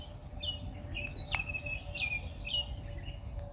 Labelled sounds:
Baltimore Oriole (Icterus galbula)
- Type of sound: song
- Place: Solebury Township (near New Hope), Bucks County, Pennsylvania, United States
- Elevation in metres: 90
- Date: 2021-05-23 10:23
- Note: Recording amplified by 5dB, and 6dB noise reduction done to reduce background noise. Pattern repeated continuously over a period of ~10 minutes. Bird was in trees along entrance drive and next to natural fields